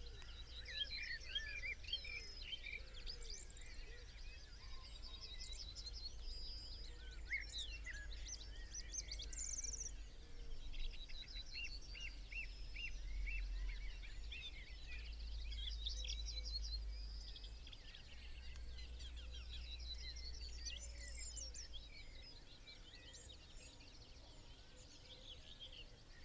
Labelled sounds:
Yellowhammer (Emberiza citrinella)